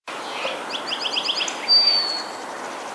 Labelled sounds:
Song Sparrow (Melospiza melodia)
- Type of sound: song
- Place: Marymoor Park, King County, Washington, United States
- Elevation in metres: 10
- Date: 2015-02-13 10:45
- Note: High Pass filter ran and amplified. Part of a longer recording cut